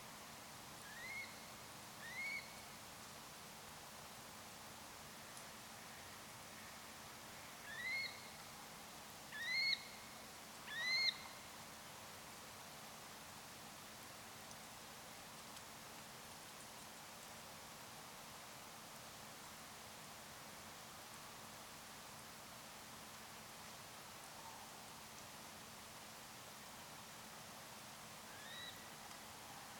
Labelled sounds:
Little Grebe (Tachybaptus ruficollis)
- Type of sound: call, nocturnal flight call
- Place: Raizeux, Yvelines, Île-de-France, France
- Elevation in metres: 130
- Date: 2022-04-15 00:30